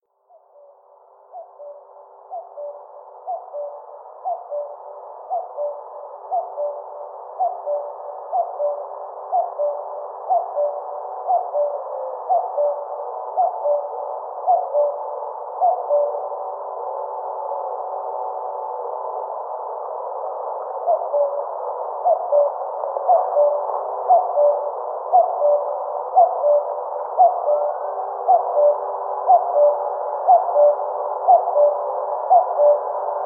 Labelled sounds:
Common Cuckoo (Cuculus canorus)
- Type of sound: song
- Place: Vigonza, Provincia di Padova, Veneto, Italy
- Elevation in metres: 10
- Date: 2017-07-01 10:00